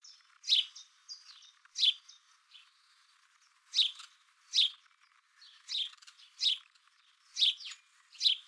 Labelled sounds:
House Sparrow (Passer domesticus)
- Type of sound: call
- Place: Almere, Almere, Flevoland, Netherlands
- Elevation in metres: 0
- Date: 2014-04-21 14:51